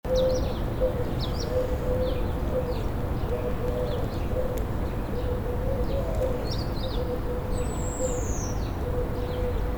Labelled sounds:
Hume's Leaf Warbler (Phylloscopus humei)
- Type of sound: song
- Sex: male
- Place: Municipiul Iaşi, Județul Iași, Romania
- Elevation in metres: 60
- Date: 2023-04-14 06:58